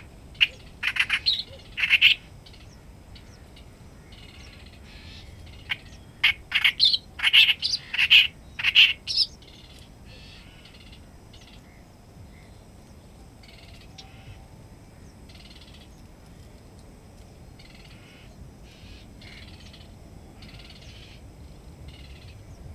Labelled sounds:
Clamorous Reed Warbler (Acrocephalus stentoreus)
- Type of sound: call